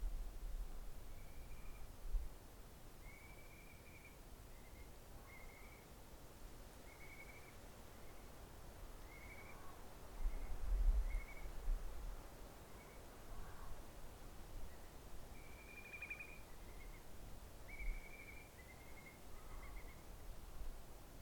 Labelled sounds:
Eurasian Whimbrel (Numenius phaeopus)
- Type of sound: nocturnal flight call
- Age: adult
- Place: Great Britain (near Southill), Central Bedfordshire, England, United Kingdom
- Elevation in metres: 40
- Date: 2021-05-06 20:30